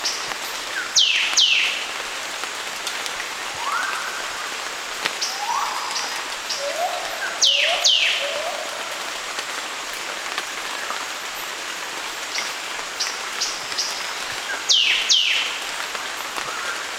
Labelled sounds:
Sooty Thicket Fantail (Rhipidura threnothorax)
- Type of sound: song
- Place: Klasow Valley, Sorong, Papua Barat, Indonesia
- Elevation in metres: 100
- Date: 2017-11-02 09:00